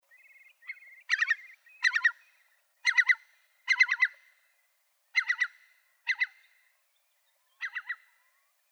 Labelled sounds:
Eurasian Curlew (Numenius arquata)
- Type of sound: alarm call, call
- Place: Winnows Hill, Slaley Forest, Northumberland, England, United Kingdom
- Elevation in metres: 300
- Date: 2014-06-11 20:00
- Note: an Osprey had just passed overhead